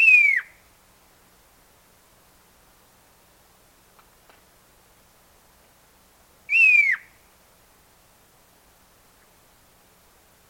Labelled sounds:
Ocellated Tapaculo (Acropternis orthonyx)